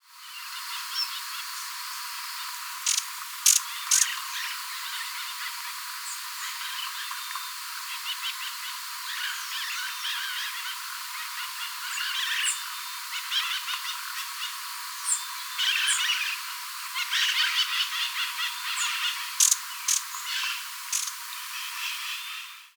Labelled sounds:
Glittering-bellied Emerald (Chlorostilbon lucidus)
- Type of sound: flight call
- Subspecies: pucherani
- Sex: male
- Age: adult
- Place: Serra dos Cocais, Valinhos, São Paulo, Brazil
- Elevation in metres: 800
- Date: 2020-06-13 08:40